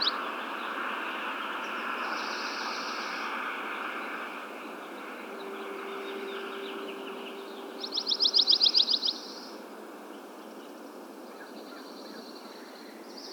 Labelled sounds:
Dark-eyed Junco (Junco hyemalis)
- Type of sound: song